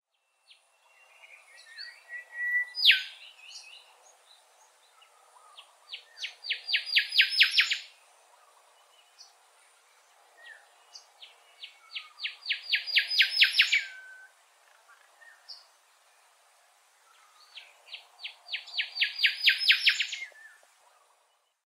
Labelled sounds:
Mangrove Whistler (Pachycephala cinerea)
- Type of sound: alarm call, call
- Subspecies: cinerea
- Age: adult
- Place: Selangor, Kuala Selangor Nature Park, Malaysia
- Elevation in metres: 10
- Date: 2021-03-06 09:30